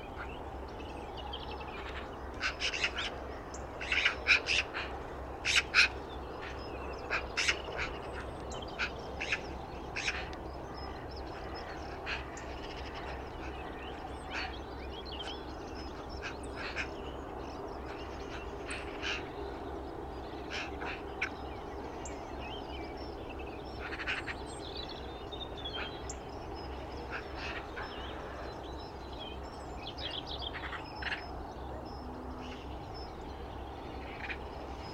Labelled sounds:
Eurasian Magpie (Pica pica)
- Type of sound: call